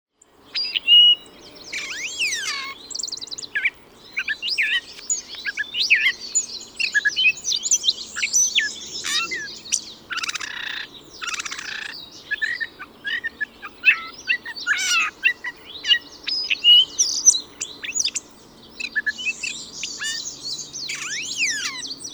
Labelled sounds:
Grey Catbird (Dumetella carolinensis)
- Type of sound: song
- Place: Coberly Sods, Randolph Co., West Virginia, United States
- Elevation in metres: 622
- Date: 2010-05-03 11:30